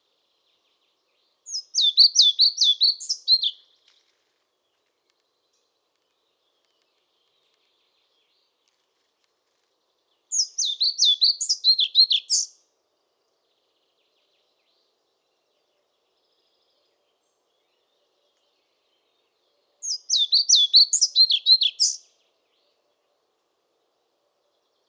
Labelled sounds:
European Pied Flycatcher (Ficedula hypoleuca)
- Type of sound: song